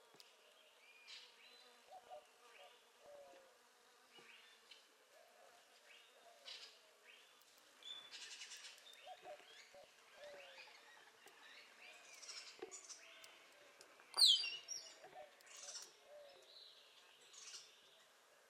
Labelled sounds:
Rose-throated Becard (Pachyramphus aglaiae)
- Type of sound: call